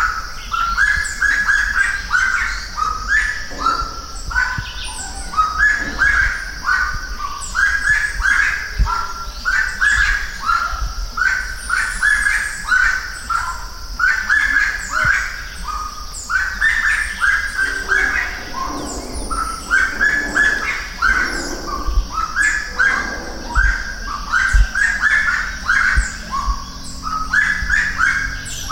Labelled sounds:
Slaty-breasted Wood Rail (Aramides saracura)
- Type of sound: song